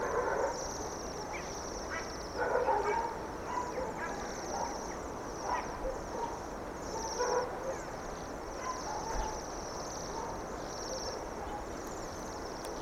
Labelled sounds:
Bohemian Waxwing (Bombycilla garrulus)